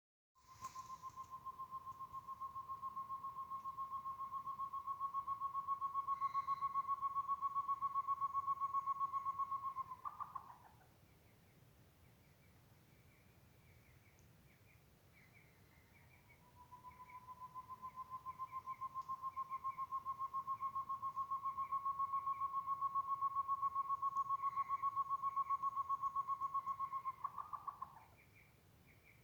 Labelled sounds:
Short-tailed Antthrush (Chamaeza campanisona)
- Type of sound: song
- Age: adult
- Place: Parque Nacional Iguazú, Misiones, Argentina
- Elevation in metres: 190
- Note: Selva secundaria en buen estado